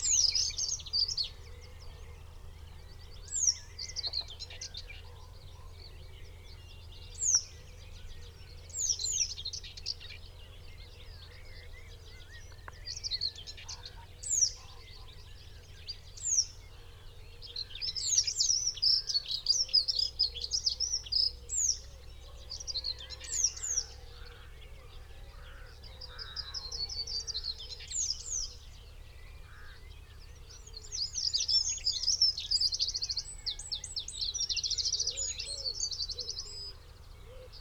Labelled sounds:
Western Yellow Wagtail (Motacilla flava)